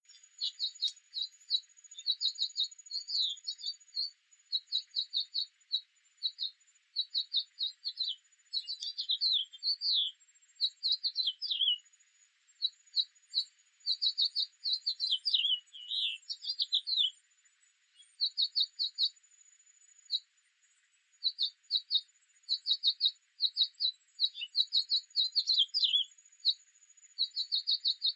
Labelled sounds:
House Finch (Haemorhous mexicanus)
- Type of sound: call, song
- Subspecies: frontalis
- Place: Rehoboth Beach, Sussex County, Delaware, United States
- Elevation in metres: 0
- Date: 2015-08-22 14:30